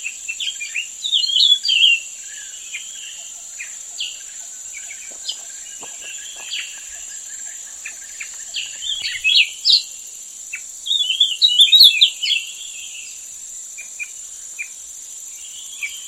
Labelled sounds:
Puff-backed Bulbul (Euptilotus eutilotus)
- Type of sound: song